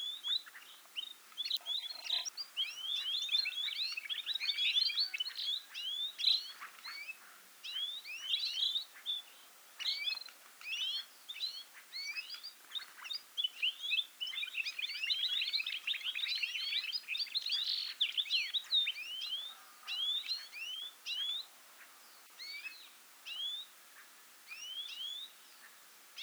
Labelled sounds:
Yemen Linnet (Linaria yemenensis)
- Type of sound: song